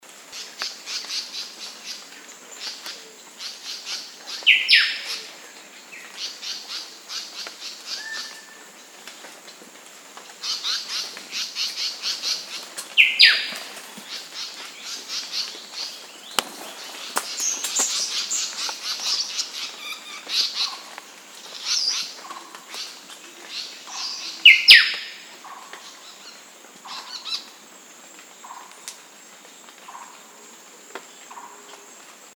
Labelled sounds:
Spot-winged Monarch (Symposiachrus guttula)
- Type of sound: call
- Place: Elevala River, Western Province, Papua New Guinea
- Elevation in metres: 30
- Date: 2007-06-16 08:40